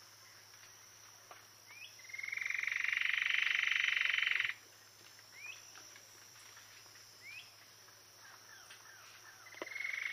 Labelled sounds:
Cherrie's Antwren (Myrmotherula cherriei)